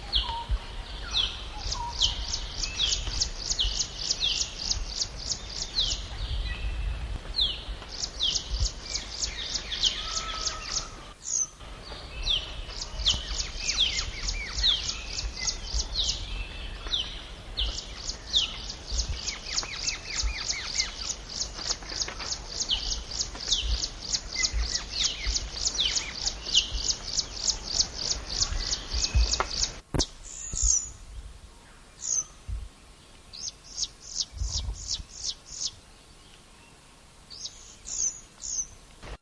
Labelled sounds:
Grey-crowned Prinia (Prinia cinereocapilla)
- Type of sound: song